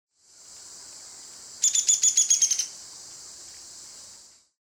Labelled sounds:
Downy Woodpecker (Dryobates pubescens)
- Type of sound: call
- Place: Land Between the Lakes NRA, Kentucky, United States
- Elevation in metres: 190
- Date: 2014-10-08 09:29